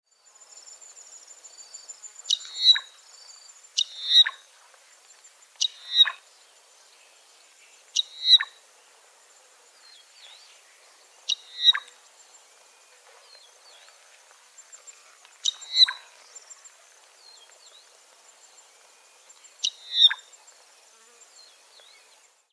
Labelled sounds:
Croaking Cisticola (Cisticola natalensis)
- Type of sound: song
- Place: Ishasha, Queen Elizabeth National Park, Uganda
- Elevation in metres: 1000
- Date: 2015-03-02 15:10